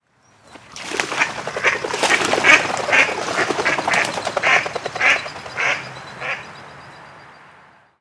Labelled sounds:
Mallard (Anas platyrhynchos)
- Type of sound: flight call
- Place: Moissan (near Albi), Tarn, Occitanie, France
- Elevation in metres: 180
- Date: 2020-01-24 11:00
- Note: SennheiserME66-K6/MixPre 3 II ; High Pass Filter 300Hz 6db